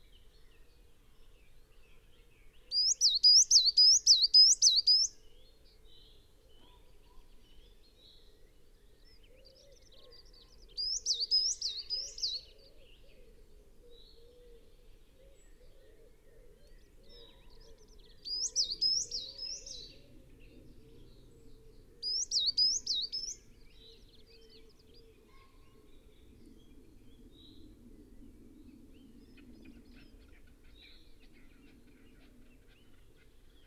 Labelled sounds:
Coal Tit (Periparus ater)
- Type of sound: call